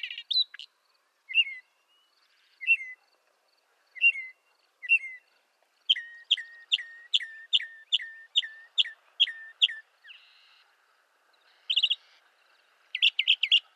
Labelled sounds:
Northern Mockingbird (Mimus polyglottos)
- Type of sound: song